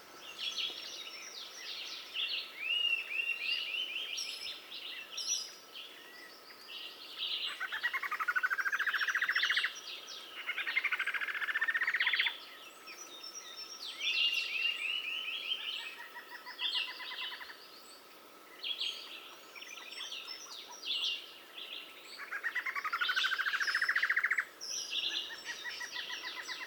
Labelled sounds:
Pectoral Antwren (Herpsilochmus pectoralis)
- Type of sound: song